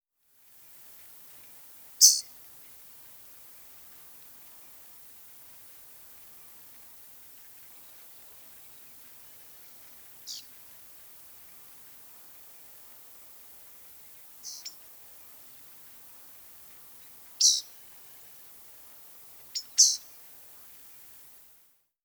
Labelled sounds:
Blue Grosbeak (Passerina caerulea)
- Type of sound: call
- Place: Proctor Valley Rd, San Diego County, California, United States
- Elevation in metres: 170
- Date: 2023-05-05 07:23
- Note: "Dzeet" & "Pink" calls